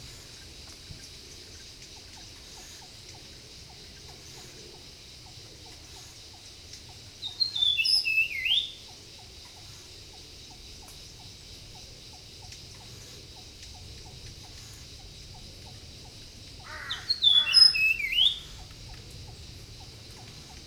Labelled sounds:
Mountain Fulvetta (Alcippe peracensis)
- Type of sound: song